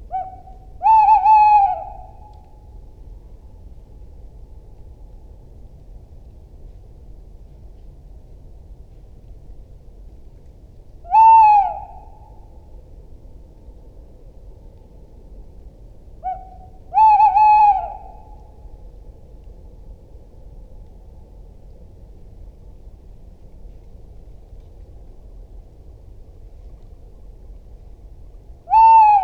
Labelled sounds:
Tawny Owl (Strix aluco)
- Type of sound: song